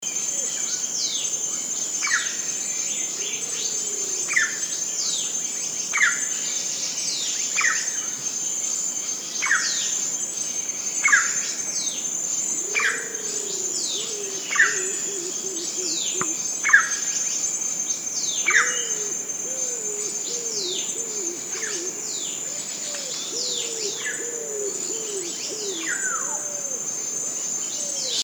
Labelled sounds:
Tanimbar Monarch (Carterornis castus)
- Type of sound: song
- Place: Tanimbar Islands: Site 1 Yamdena, Maluku, Indonesia
- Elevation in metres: 40
- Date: 2012-08-19 10:15
- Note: The monarch is giving the "wit-teu" calls and possibly some of the other call notes. Probably a song? This taxon is often now called Loetoe Monarch, and considered to be a different species to White-naped Monarch senso stricto